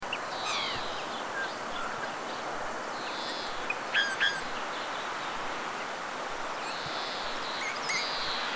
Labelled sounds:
Eurasian Bullfinch (Pyrrhula pyrrhula)
- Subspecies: rossikowi
- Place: Krasnaya Polyana, Sochi, Krasnodar region, Russian Federation
- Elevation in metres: 550
- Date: 2009-02-23